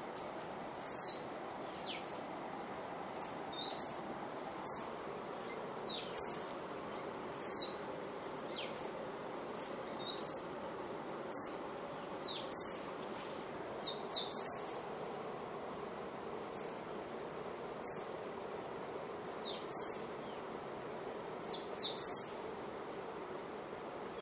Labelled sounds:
Grey-browed Brushfinch (Arremon assimilis)
- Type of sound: song